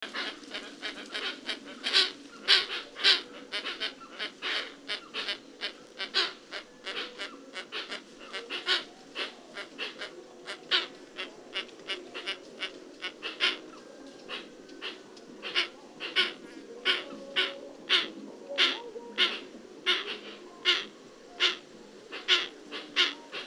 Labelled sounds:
Hoatzin (Opisthocomus hoazin)
- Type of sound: call
- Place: Munoz, Apure, Venezuela
- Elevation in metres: 80
- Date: 2009-02-23 17:30